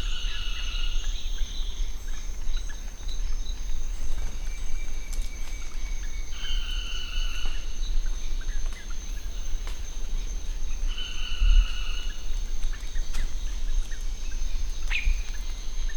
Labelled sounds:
White-shouldered Fire-eye (Pyriglena leucoptera)